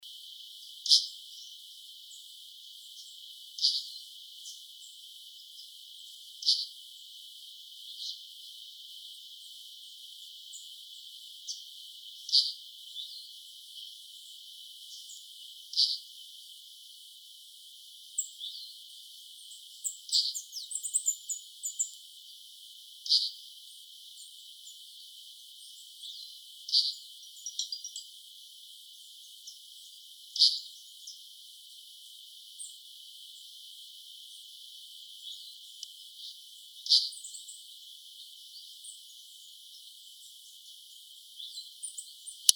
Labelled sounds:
Speckled Mousebird (Colius striatus)
- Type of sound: call
- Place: Greater Plettenberg Bay (near Keurboomstrand), South Cape DC, Western Cape, South Africa
- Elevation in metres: 30
- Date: 2017-03-15 15:30